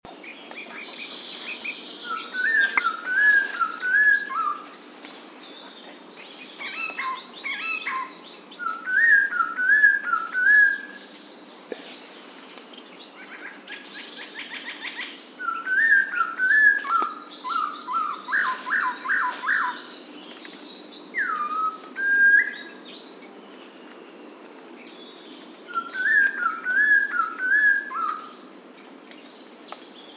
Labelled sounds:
Chestnut-backed Laughingthrush (Pterorhinus nuchalis)
- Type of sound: song
- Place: Digboi Oilfields, Assam, India
- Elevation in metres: 180
- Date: 2013-04-05 08:58
- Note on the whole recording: Same bird(s) as on XC157716. Two cuts joined together